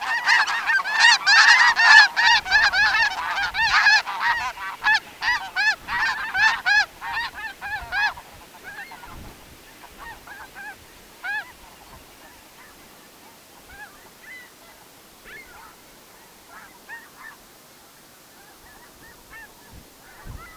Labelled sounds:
Snow Goose (Anser caerulescens)